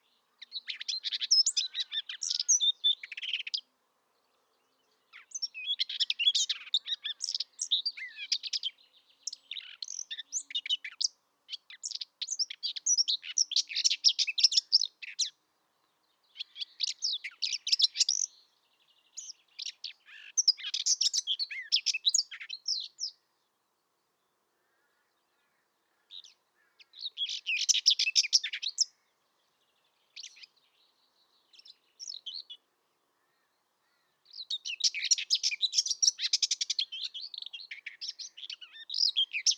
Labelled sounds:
Common Whitethroat (Curruca communis)
- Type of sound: song